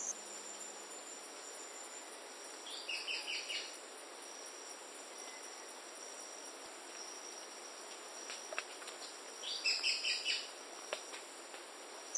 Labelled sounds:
Black Manakin (Xenopipo atronitens)
- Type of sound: call
- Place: Saracá-Taquera National Forest, Porto Trombetas, PA, Brazil
- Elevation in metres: 70
- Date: 2014-05-09 08:00
- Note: white-sand campina. Intervals between sequences reduced